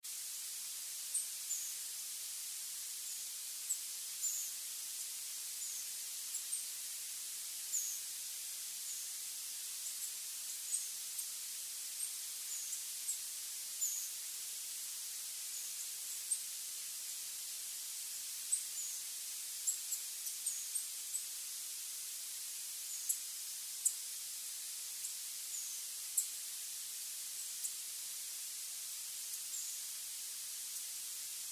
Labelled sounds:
Red-necked Tanager (Tangara cyanocephala)
- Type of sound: call, song
- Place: Brasil/RJ/Angra dos Reis/Ilha grande/Trilha mae de agua, Brazil
- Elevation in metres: 238
- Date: 2012-03-14 17:25